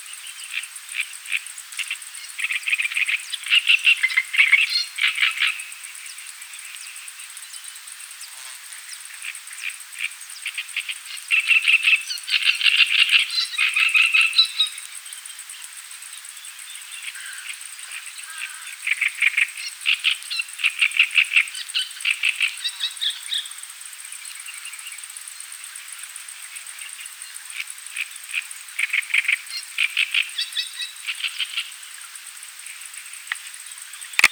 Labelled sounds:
Great Reed Warbler (Acrocephalus arundinaceus)
- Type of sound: song